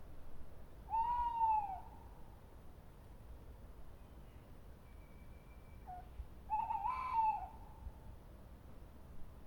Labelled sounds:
Tawny Owl (Strix aluco)
- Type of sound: song
- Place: Hermann-Hesse-Strasse, near Volkspark Schönholzer Heide (near Berlin), Berlin, Germany
- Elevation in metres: 50
- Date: 2020-06-04 00:05